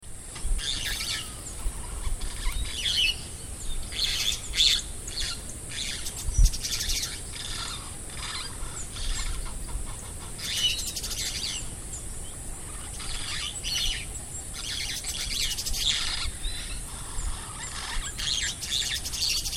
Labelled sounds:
Long-tailed Glossy Starling (Lamprotornis caudatus)
- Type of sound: call
- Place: Burkina Faso Zam area, Burkina Faso
- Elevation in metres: 280
- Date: 2011-05-15 08:45